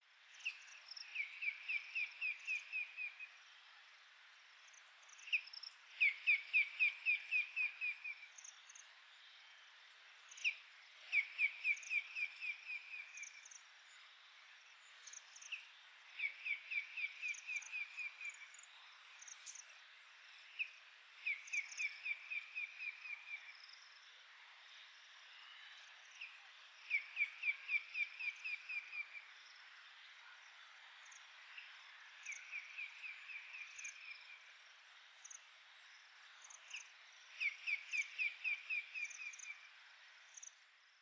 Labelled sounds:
Blue-breasted Kingfisher (Halcyon malimbica)
- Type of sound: song
- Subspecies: forbesi
- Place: Wulki Farm, Careysburg, Montserrado, Liberia
- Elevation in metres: 30
- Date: 2015-08-24 11:00